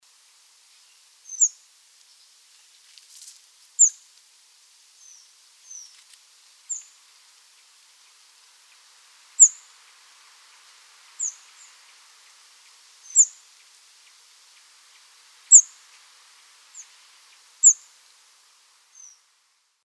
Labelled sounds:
Burnished-buff Tanager (Stilpnia cayana)
- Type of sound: call
- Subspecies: flava
- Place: Chapada do Araripe. National Forest above Barbalha, Brazil
- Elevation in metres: 900
- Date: 2001-11-15 06:10
- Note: Caatinga. Calls of three males at top of 12-14 m high tree